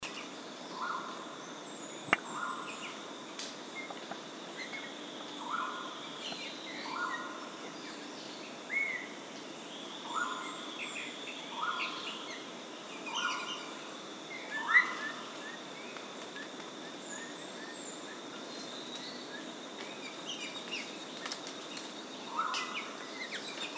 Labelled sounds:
White-cheeked Laughingthrush (Pterorhinus vassali)
- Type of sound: call
- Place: east of Ho Tuyen Lam Lake, Dalat Plateau, Lam Ha District, Lâm Đồng, Vietnam
- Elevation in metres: 1500
- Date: 2014-03-09 08:49
- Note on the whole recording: Calls from feeding flock